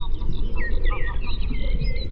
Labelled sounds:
European Turtle Dove (Streptopelia turtur)
- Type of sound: song
- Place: Ås kyrka Ottenby, Mörbylånga Municipality, Kalmar län, Sweden
- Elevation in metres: 10
- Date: 2023-05-09 05:15